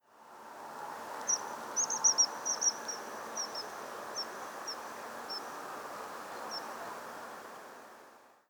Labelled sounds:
Common Kingfisher (Alcedo atthis)
- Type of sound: nocturnal flight call
- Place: Tarnos, Landes, Nouvelle-Aquitaine, France
- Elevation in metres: 40
- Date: 2023-03-17 20:45